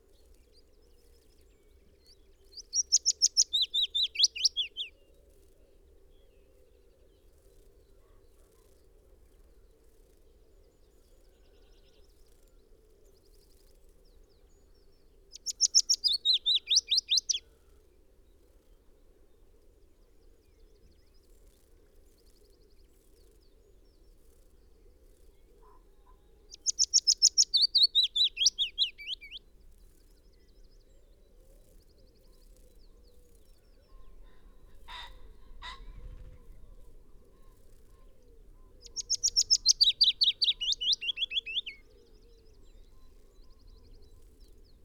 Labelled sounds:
Willow Warbler (Phylloscopus trochilus)
- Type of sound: song